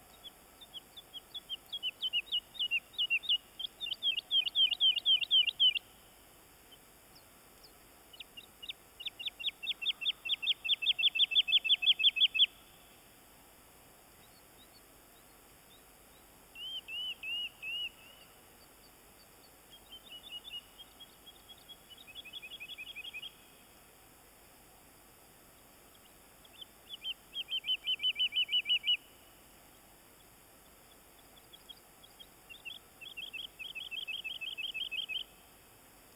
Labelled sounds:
Woodlark (Lullula arborea)
- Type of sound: song